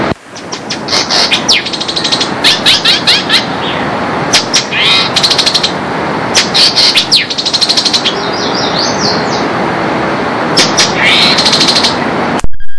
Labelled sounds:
San Andres Vireo (Vireo caribaeus)
- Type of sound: song
- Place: San Andres Island, Colombia
- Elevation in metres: 0
- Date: 2004-04-20
- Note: Courting song 6